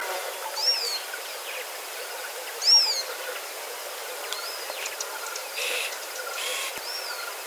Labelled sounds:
Collared Sunbird (Hedydipna collaris)
- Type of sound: call, song
- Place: Lake Chala, Tanzania
- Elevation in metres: 950
- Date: 2011-11-26 08:00
- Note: Zoom H4n Røde VideoMic. Thanks to Isaac Kilusu for help with ID